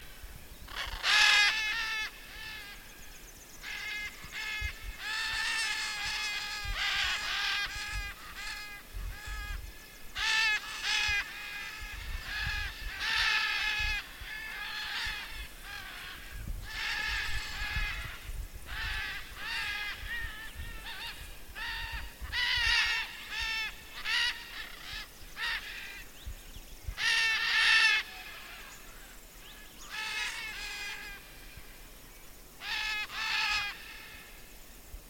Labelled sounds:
Military Macaw (Ara militaris)
- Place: Buritica. Cauca river. Antioquia, Colombia
- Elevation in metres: 450
- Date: 2009-06-26 6:15